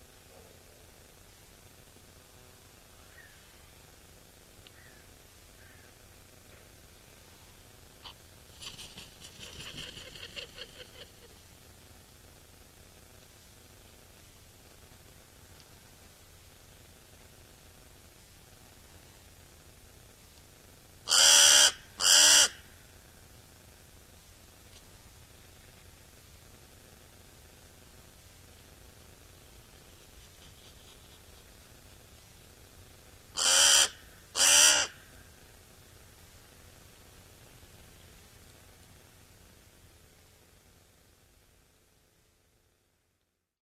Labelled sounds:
Hooded Crow (Corvus cornix)